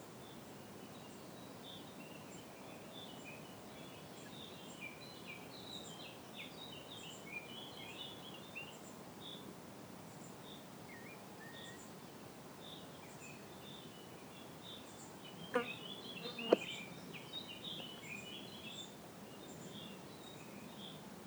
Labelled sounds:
Spotted Flycatcher (Muscicapa striata)